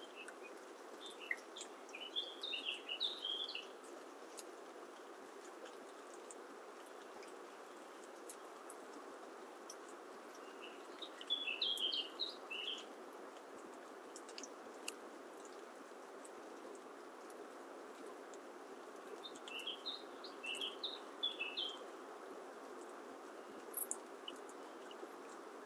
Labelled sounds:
Eurasian Blackcap (Sylvia atricapilla)
- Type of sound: song